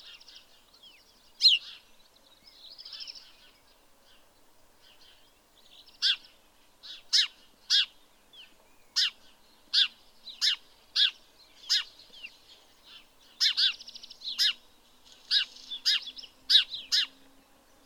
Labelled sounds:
House Sparrow (Passer domesticus)